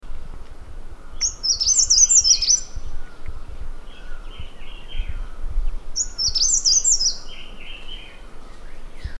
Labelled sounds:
Grey-hooded Warbler (Phylloscopus xanthoschistos)
- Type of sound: song
- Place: Eaglenest Wildlife Sanctuary, Arunachal Pradesh, India
- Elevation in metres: 1600
- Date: 2012-04-26 15:40
- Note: Natural song. Same bird as XC106760